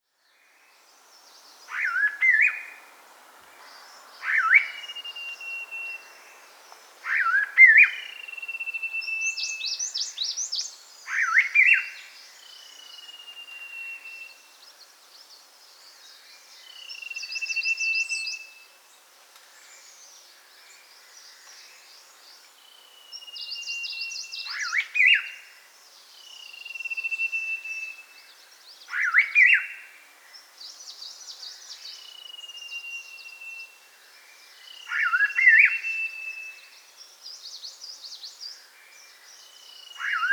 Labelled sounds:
Silver-eared Laughingthrush (Trochalopteron melanostigma)
- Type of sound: song
- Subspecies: melanostigma
- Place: Doi Inthanon National Park, Summit, Thailand
- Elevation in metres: 2500
- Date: 2021-03-27 08:22